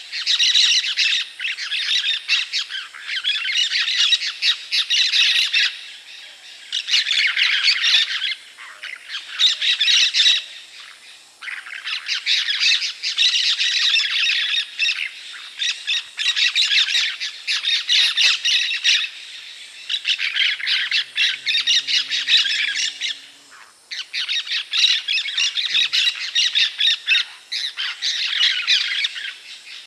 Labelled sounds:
Cobalt-winged Parakeet (Brotogeris cyanoptera)
- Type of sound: perched chorus